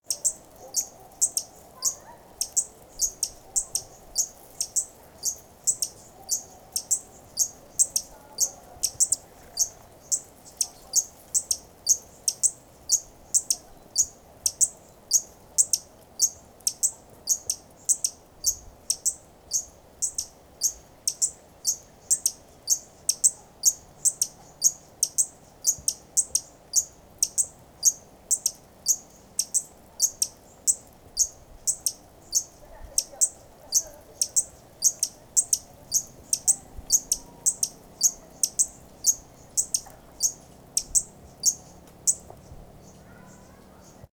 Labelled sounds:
Mexican Violetear (Colibri thalassinus)
- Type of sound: song
- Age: adult
- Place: Localidad Cuarto Dínamo, Mexico
- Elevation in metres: 3100
- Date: 2024-02-11 08:30